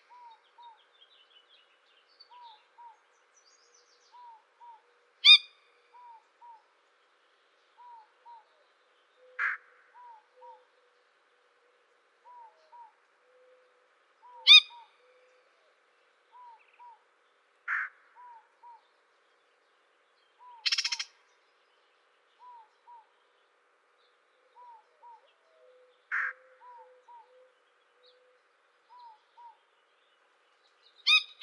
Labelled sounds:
Yellow-breasted Chat (Icteria virens)
- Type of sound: song